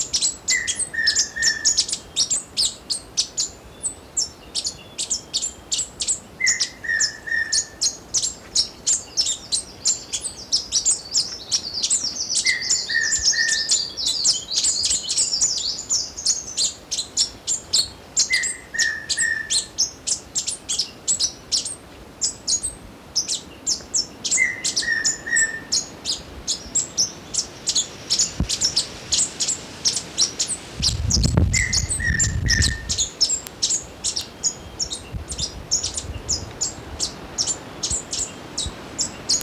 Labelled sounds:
Plushcap (Catamblyrhynchus diadema)
- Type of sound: song